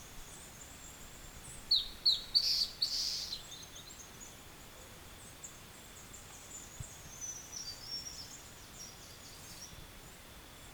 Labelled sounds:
Streak-headed Antbird (Drymophila striaticeps)
- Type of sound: song